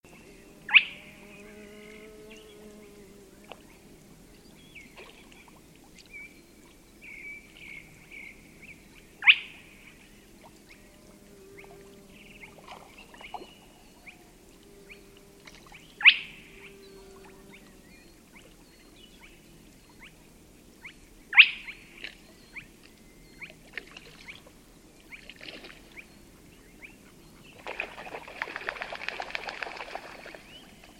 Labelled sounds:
Spotted Crake (Porzana porzana)
- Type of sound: song
- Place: Kökar, Åland, Finland
- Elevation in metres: 0
- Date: 2018-06-28 00:51